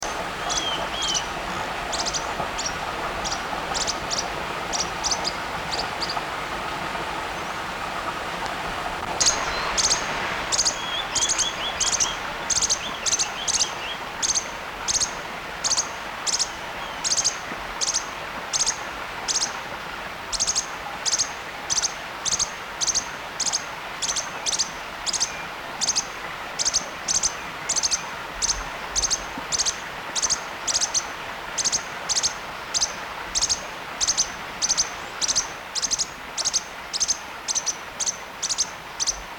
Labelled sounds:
Pallid Spinetail (Cranioleuca pallida)
- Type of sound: call
- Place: Rio de Janeiro; Itatiaia National Park, Brazil
- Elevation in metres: 250
- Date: 1997-12-26